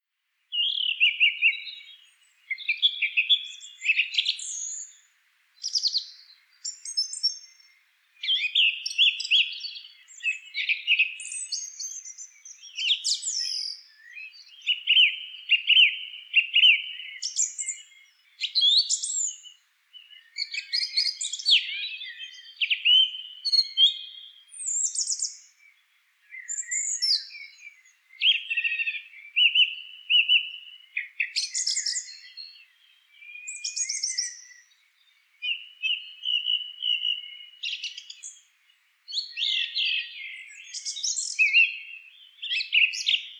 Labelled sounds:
Song Thrush (Turdus philomelos)
- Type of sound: song
- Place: Detmold, Lippe, Nordrhein-Westfalen, Germany
- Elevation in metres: 130
- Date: 2017-05-25 04:08